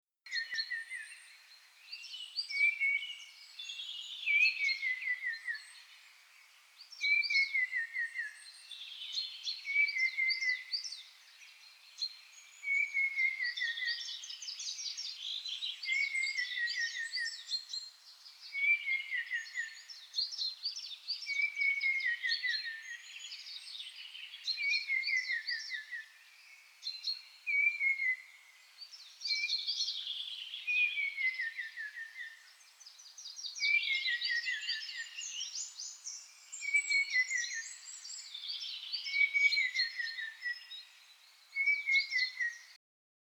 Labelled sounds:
Mistle Thrush (Turdus viscivorus)
- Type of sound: song
- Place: Hagenheimer Wald near Hofstetten, Landsberg/Lech, Upper Bavaria, Bavaria, Germany
- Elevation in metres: 700
- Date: 2011-03-16 07:18
- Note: Mistle Thrush singing long düdüdü sequences